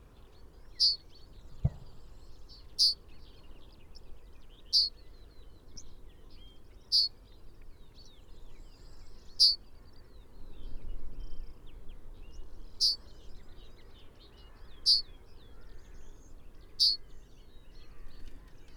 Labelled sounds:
Yellowhammer (Emberiza citrinella)
- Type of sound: call